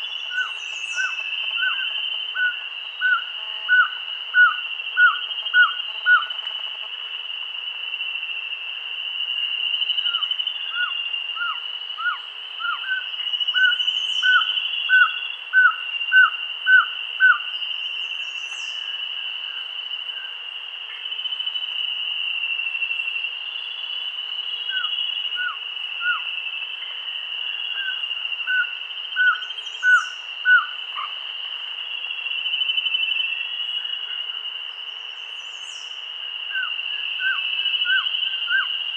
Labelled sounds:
Masked Trogon (Trogon personatus)
- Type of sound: song